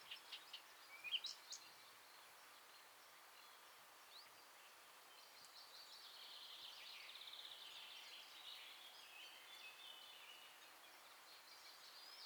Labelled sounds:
Blyth's Reed Warbler (Acrocephalus dumetorum)
- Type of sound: song